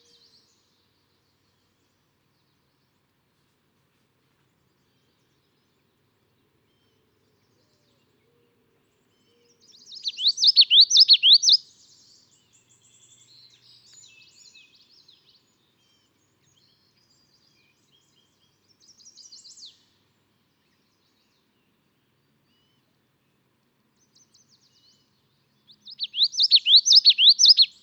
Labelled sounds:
Common Yellowthroat (Geothlypis trichas)
- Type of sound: song